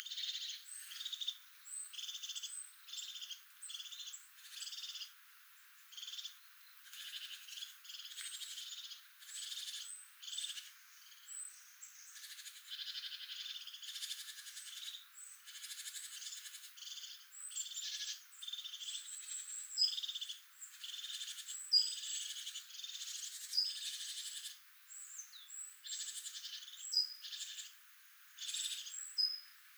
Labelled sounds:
European Crested Tit (Lophophanes cristatus)
- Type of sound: call
- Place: Offenbach (near Langen), Darmstadt, Hessen, Germany
- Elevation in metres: 120
- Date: 2023-10-21 10:00